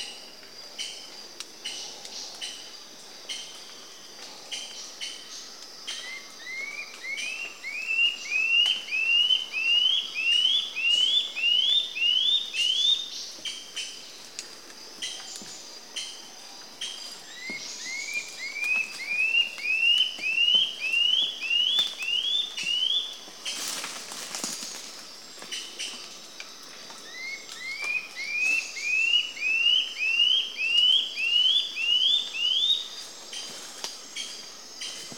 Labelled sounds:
Common Scale-backed Antbird (Willisornis poecilinotus)
- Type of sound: song